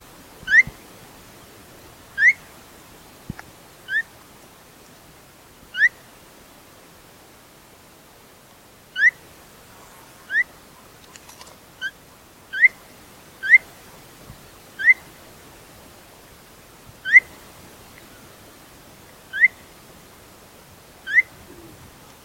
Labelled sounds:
Phainopepla (Phainopepla nitens)
- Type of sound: call
- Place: Overton WMA, Clark County, Nevada, United States
- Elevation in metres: 374
- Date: 2011-03-06 17:03